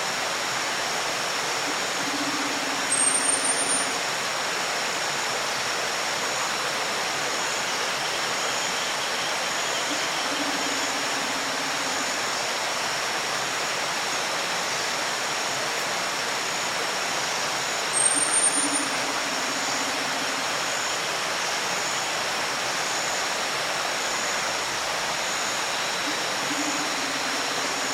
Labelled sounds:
Timor Stubtail (Urosphena subulata)
- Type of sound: song